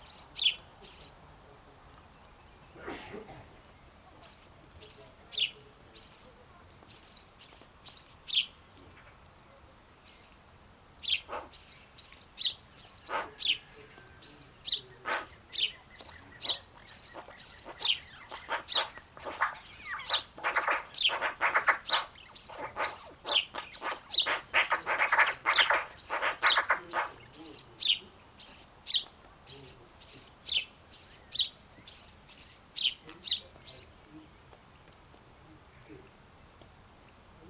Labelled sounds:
House Sparrow (Passer domesticus)